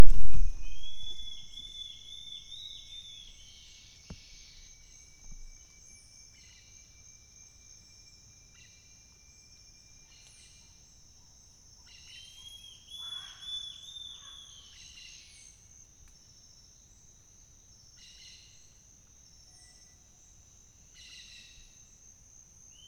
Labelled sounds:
Hairy-crested Antbird (Rhegmatorhina melanosticta)
- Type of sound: song
- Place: Peru
- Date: 2008-11-18
- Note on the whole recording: track T1864